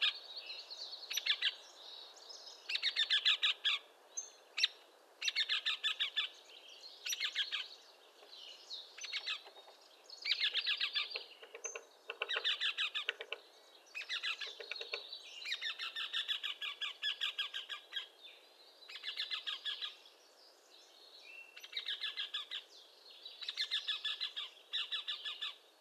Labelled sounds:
Hairy Woodpecker (Leuconotopicus villosus)
- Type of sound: alarm call